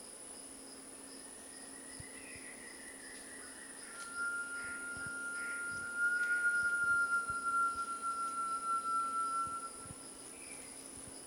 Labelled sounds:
Brazilian Tinamou (Crypturellus strigulosus)
- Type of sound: song